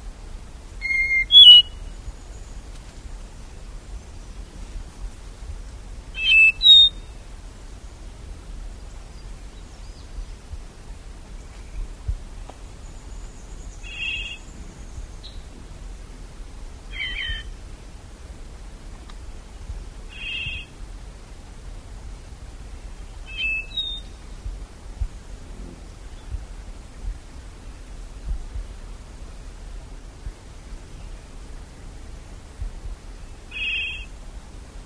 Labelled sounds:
Plumbeous Tyrant (Knipolegus cabanisi)
- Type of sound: song